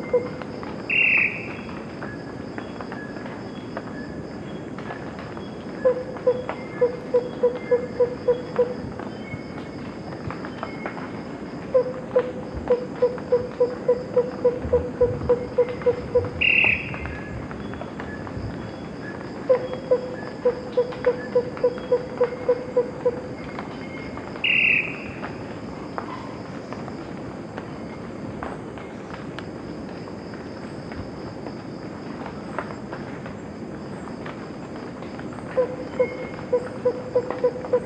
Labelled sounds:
Red-crowned Barbet (Psilopogon rafflesii)
- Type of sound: call